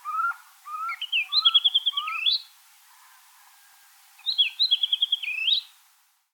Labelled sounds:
Common Scimitarbill (Rhinopomastus cyanomelas)
- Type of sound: song
- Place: City of Matlosana, Southern DC, North West, South Africa
- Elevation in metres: 1400
- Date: 2020-08-29 07:30